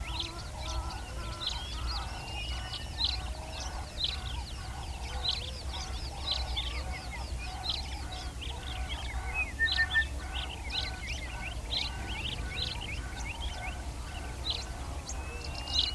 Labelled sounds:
Bokmakierie (Telophorus zeylonus)
- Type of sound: duet
- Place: Emthanjeni Local Municipality (near Hanover Road), Bo-Karoo, Northern Cape, South Africa
- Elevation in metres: 1300
- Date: 2020-10-18 05:30